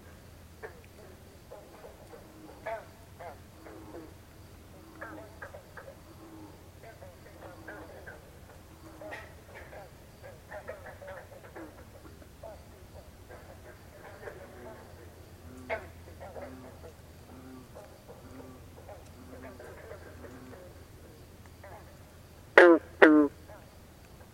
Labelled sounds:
Bronze Frog (Aquarana clamitans)
- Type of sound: advertisement call